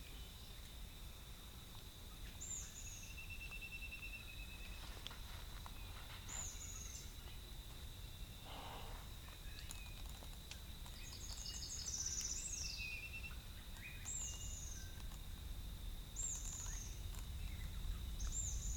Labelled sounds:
Ashy-headed Tyrannulet (Phyllomyias cinereiceps)
- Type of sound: song
- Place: San Antonio del Tequendama, Cundinamarca, Colombia
- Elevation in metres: 2100
- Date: 2019-08-25 08:05